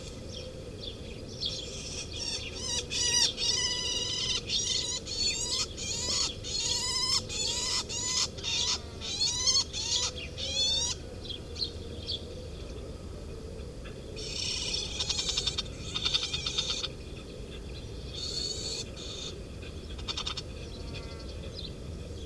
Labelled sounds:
Woodchat Shrike (Lanius senator)
- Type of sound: call
- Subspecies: balearicus
- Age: adult
- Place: Formentera (near Platja de Migjorn), Illes Balears, Illes Balears, Spain
- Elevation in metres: 10
- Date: 2021-07-20 14:10
- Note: Balearic specie